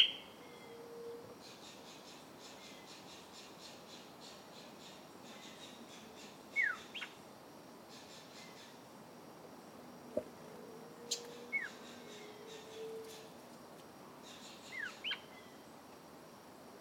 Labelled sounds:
Blue Mockingbird (Melanotis caerulescens)
- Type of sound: song